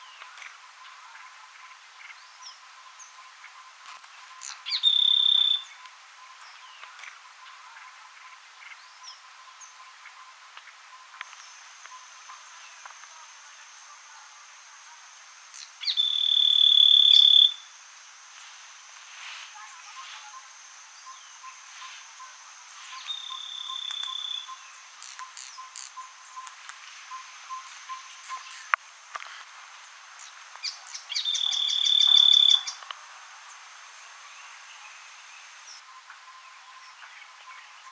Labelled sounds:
Chestnut-throated Apalis (Apalis porphyrolaema)
- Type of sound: call
- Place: School Trail, Ruhija, Bwindi Impenetrable Forest, Uganda
- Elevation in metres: 2300
- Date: 2018-08-09 17:00
- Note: Thanks to Andrew Spencer for his help identifying this bird. Compare this recording to his XC433401 recording. My original comments about this mystery bird were as follows below: This recording combines three short recordings into one recording for an unidentified single individual. There are three parts to the recording. The first recording has one call while the individual was moving in dense leaves of a small tree. The second recording is about three minutes later after it flew to another tree and called twice, softly the second time. Several minutes later it flew to another tree for a third recording with one call. Afterwards, it flew off. I did not see the bird except for a brief glimpse while flying. I guess its size is about 14 to 18 cms. The recordings are made near the entrance to Trekker's Tavern. Another birder thought it might be an Apalis but these calls do not resemble any Apalis found in this part of Uganda, I think. Suggestions for identification are appreciated